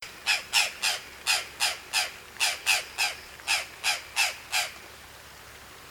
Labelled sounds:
Purplish Jay (Cyanocorax cyanomelas)
- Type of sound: song
- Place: Rosário Oeste, Mato Grosso, Brazil
- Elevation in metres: 200
- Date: 2013-11-24 08:12